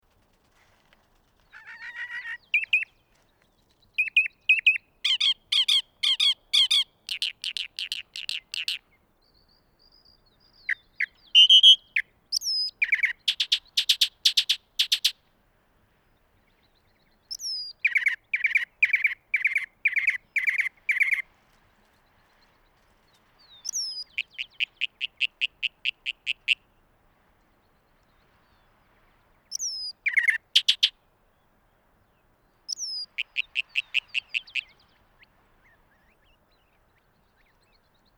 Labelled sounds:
Patagonian Mockingbird (Mimus patagonicus)
- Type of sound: song
- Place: Sierra Baguales, XII Region, Chile
- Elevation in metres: 850
- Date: 2012-11-15 07:45
- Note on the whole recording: natural vocalizations; song from one of four birds (a different one than in XC115881) singing in the area. Perched on top of a medium-sized bush in a moderately open area